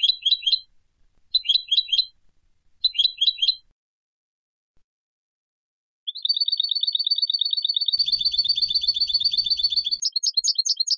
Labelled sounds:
European Goldfinch (Carduelis carduelis)
- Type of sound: song